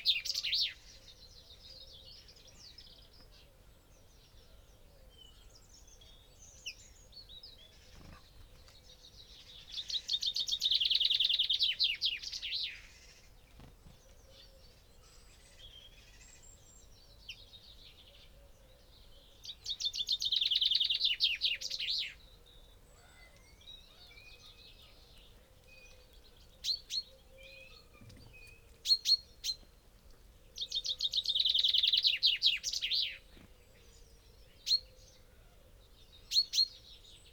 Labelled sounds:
Common Chaffinch (Fringilla coelebs)